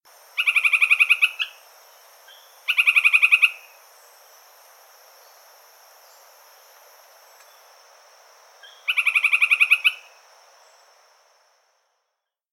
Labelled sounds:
White-crowned Tapaculo (Scytalopus atratus)
- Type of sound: song
- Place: Wild Sumaco, Napo, Ecuador
- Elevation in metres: 1700
- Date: 2017-10-19 16:30